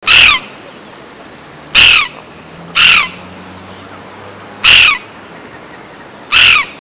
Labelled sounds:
Andean Gull (Chroicocephalus serranus)
- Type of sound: call
- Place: Huacarpay lake and wetlands - Cusco, Peru
- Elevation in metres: 3080
- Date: 2007-01-14 09:00
- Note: Alarm calls